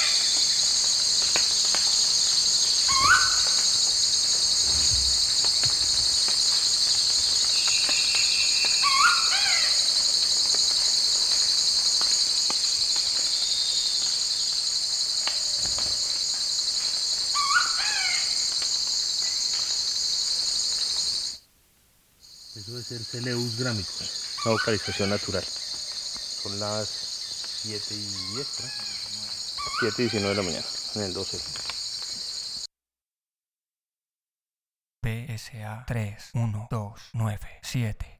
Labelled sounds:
Scaly-breasted Woodpecker (Celeus grammicus)
- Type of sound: song